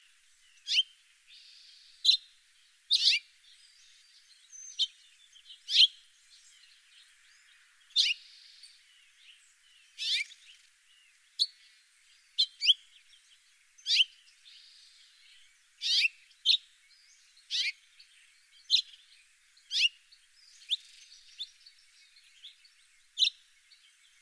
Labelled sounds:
House Finch (Haemorhous mexicanus)
- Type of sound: call
- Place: Los Altos Hills, Santa Clara County, California, United States
- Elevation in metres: 135
- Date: 2007-07-02 06:52